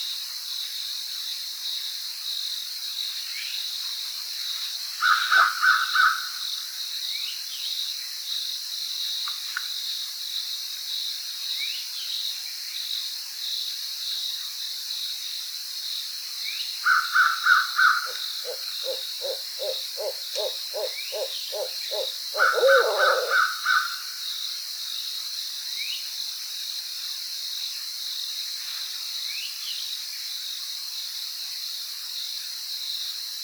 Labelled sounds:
Barred Owl (Strix varia)